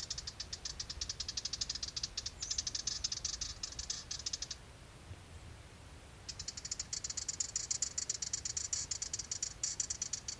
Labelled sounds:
Sardinian Warbler (Curruca melanocephala)
- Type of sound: alarm call